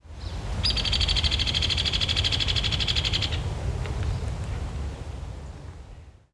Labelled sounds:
Hairy Woodpecker (Leuconotopicus villosus)
- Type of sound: call
- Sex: male
- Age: adult
- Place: Genesee Mountain Park, Jefferson County, Colorado, United States
- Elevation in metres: 2500
- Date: 2023-07-22 9:36
- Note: Long call from a ponderosa pine